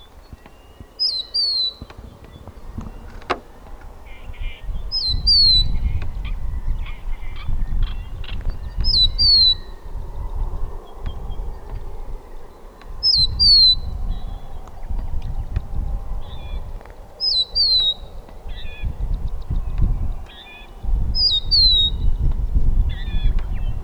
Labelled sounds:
Rufous-naped Lark (Mirafra africana)
- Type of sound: call